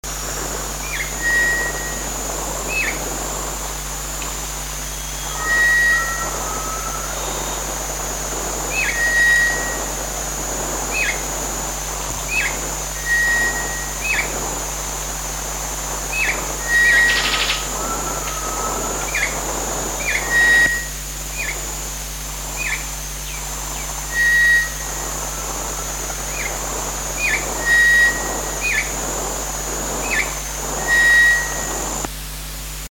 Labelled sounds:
Cinereous Tinamou (Crypturellus cinereus)
- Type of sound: song
- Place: Paucarillo, rio Orosa, Loreto, Peru
- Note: part of much longer series